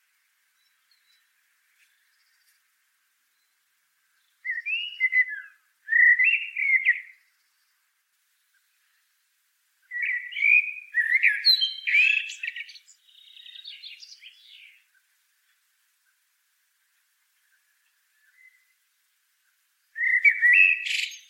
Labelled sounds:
Common Blackbird (Turdus merula)
- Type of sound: song